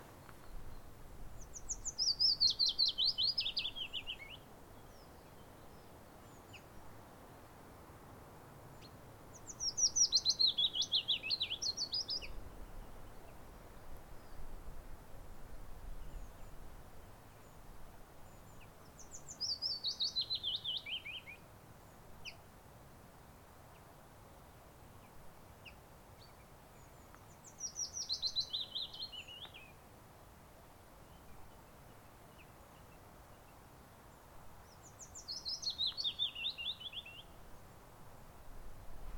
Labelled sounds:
Willow Warbler (Phylloscopus trochilus)
- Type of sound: song
- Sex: male
- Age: adult
- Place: Kinloch, Isle of Rum, Scotland, United Kingdom
- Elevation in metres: 10
- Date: 2021-05-04 07:50